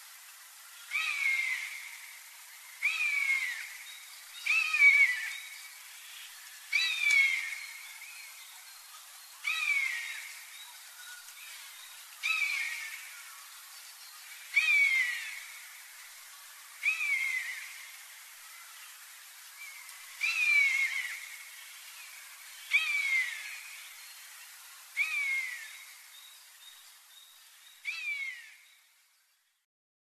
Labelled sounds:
Common Buzzard (Buteo buteo)
- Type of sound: flight call